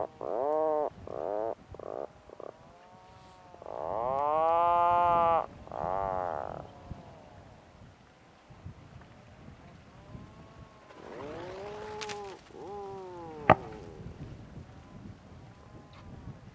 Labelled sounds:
Atlantic Puffin (Fratercula arctica)